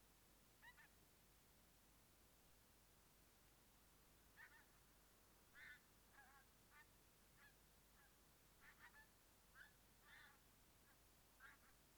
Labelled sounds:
Pink-footed Goose (Anser brachyrhynchus)
- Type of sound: nocturnal flight call